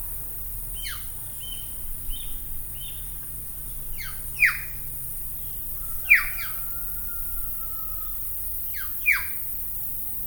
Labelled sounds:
Black-chested Jay (Cyanocorax affinis)
- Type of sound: song